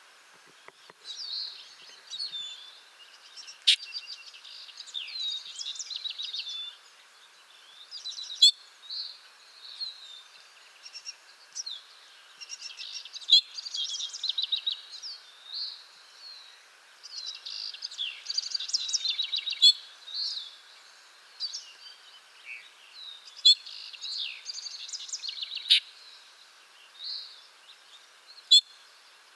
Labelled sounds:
Hooded Oriole (Icterus cucullatus)
- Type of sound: call